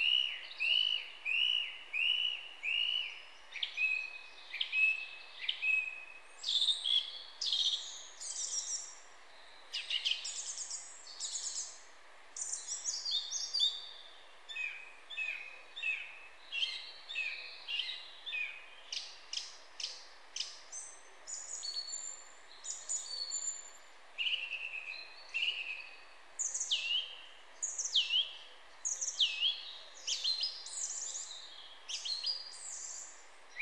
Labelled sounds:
Song Thrush (Turdus philomelos)
- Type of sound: song